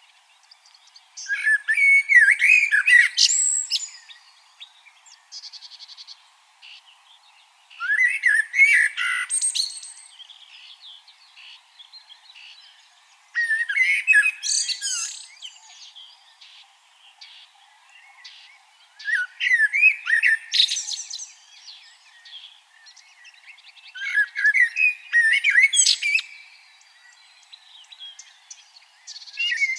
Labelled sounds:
Common Blackbird (Turdus merula)
- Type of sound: song